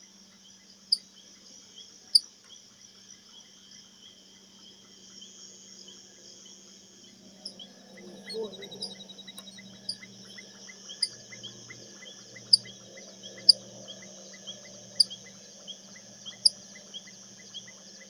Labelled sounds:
Scissor-tailed Nightjar (Hydropsalis torquata)
- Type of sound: song